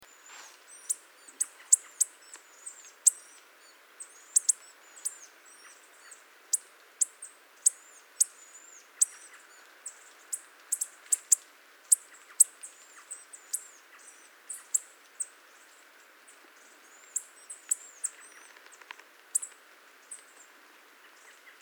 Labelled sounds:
Pardusco (Nephelornis oneilli)
- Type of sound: call
- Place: Bosque Unchog, Huanuco, Peru
- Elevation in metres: 3500
- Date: 2009-12-12 13:00
- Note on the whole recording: from a flock of about 10 birds